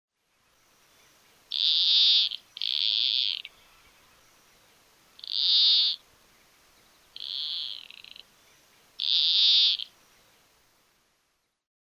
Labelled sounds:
White-tipped Plantcutter (Phytotoma rutila)
- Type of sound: song
- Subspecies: rutila
- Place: San Javier, Santa Fe, Argentina